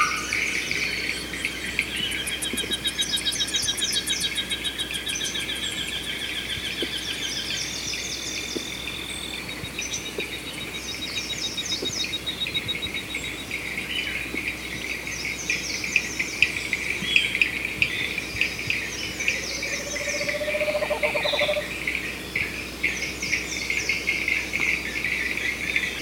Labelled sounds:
Scaled Antpitta (Grallaria guatimalensis)
- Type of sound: song